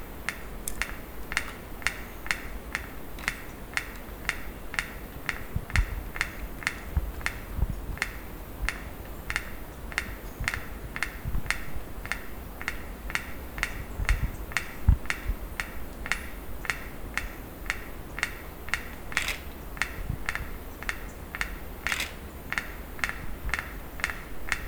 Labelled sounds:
Horned Guan (Oreophasis derbianus)
- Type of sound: alarm call